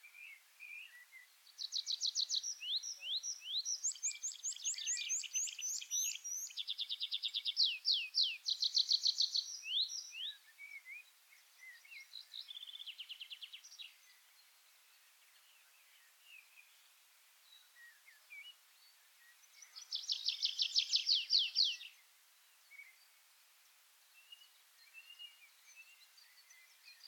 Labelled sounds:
Tree Pipit (Anthus trivialis)
- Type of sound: song